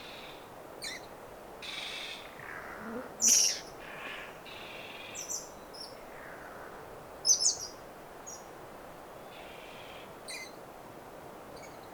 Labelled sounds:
Blue Lorikeet (Vini peruviana)
- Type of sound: song